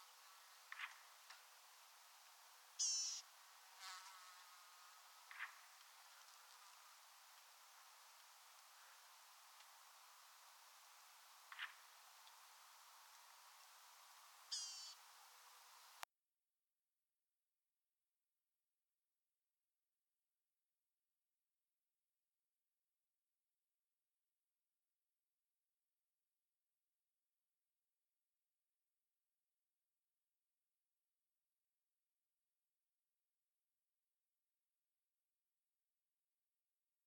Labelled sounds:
Blue-grey Gnatcatcher (Polioptila caerulea)
- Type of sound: call